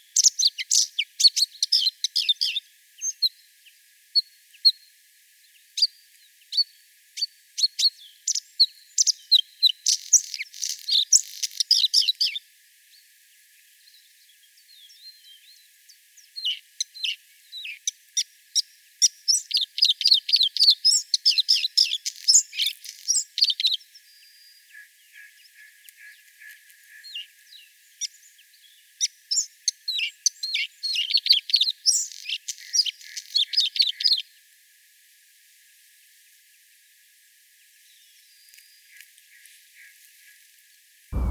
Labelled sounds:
Bluethroat (Luscinia svecica)
- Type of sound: song